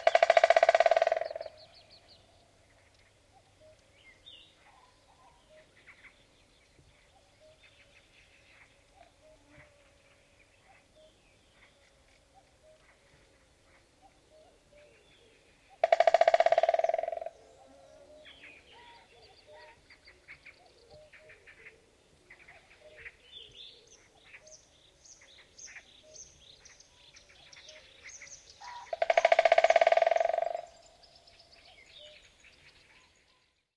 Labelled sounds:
White-backed Woodpecker (Dendrocopos leucotos)
- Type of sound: drumming